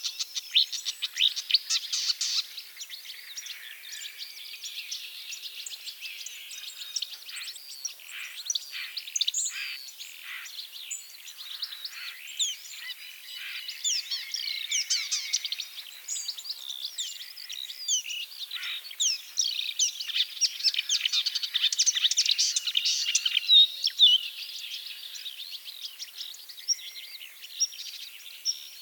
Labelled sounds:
Marsh Warbler (Acrocephalus palustris)
- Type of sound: song